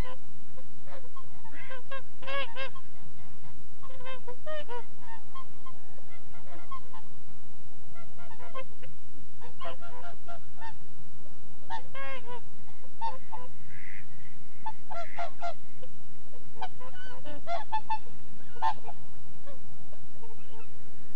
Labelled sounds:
Whooper Swan (Cygnus cygnus)
- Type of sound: nocturnal flight call